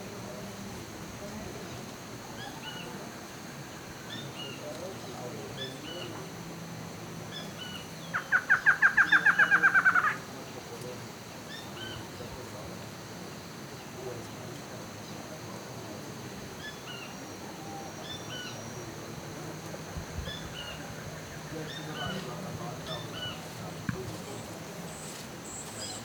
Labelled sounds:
Bar-crested Antshrike (Thamnophilus multistriatus)
- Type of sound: song